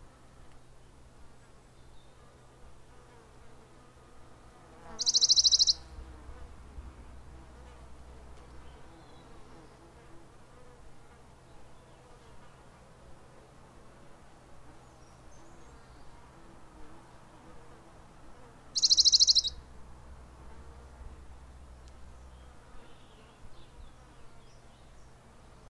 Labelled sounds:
Western Bonelli's Warbler (Phylloscopus bonelli)
- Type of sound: song